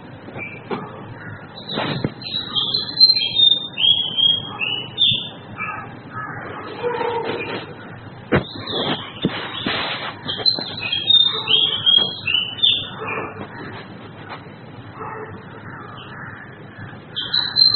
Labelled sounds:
White-spotted Fantail (Rhipidura albogularis)
- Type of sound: song